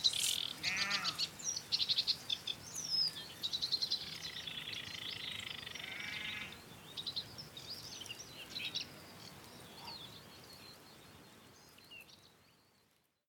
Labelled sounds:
Sedge Warbler (Acrocephalus schoenobaenus)
- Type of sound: song